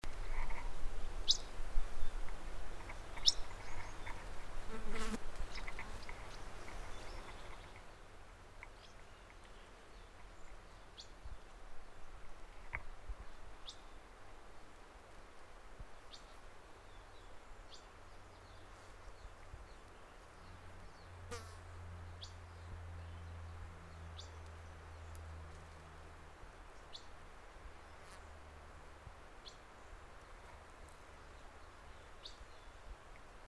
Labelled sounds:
Willow Flycatcher (Empidonax traillii)
- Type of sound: call
- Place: Rocky Point Bird Observatory, Metchosin, Vancouver Island, BC, Canada
- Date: 2012-08-06 10:20
- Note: juvenile, showing slight gape still Recorded on a Marantz PMD661 recorder using a Sennheiser ME66 microphone